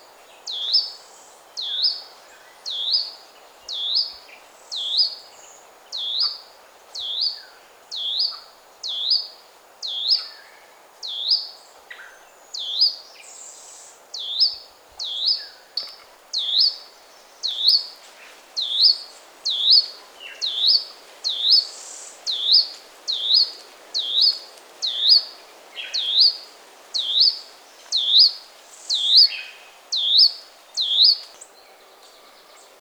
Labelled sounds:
Hutton's Vireo (Vireo huttoni)
- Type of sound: call